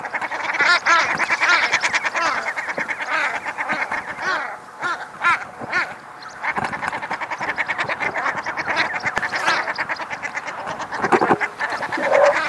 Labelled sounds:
Common Shelduck (Tadorna tadorna)
- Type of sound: call, song
- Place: Hyères, Var, Provence-Alpes-Côte d'Azur, France
- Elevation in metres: 0
- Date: 2017-03-15 07:00